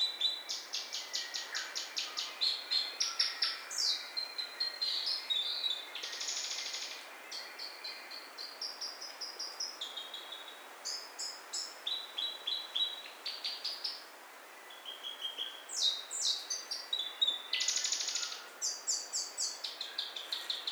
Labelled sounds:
South Island Robin (Petroica australis)
- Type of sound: song